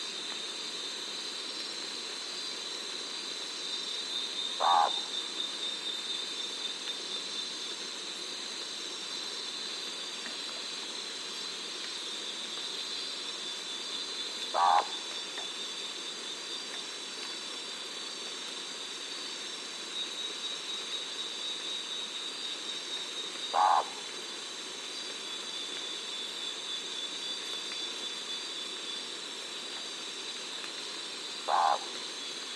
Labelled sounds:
Moluccan Scops Owl (Otus magicus)
- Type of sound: call